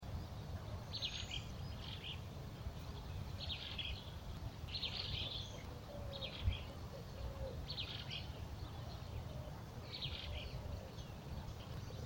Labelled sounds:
Small-billed Elaenia (Elaenia parvirostris)
- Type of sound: song
- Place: Colón, Departamento Colón, Entre Ríos, Argentina
- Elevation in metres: 20
- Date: 2019-10-09 08:00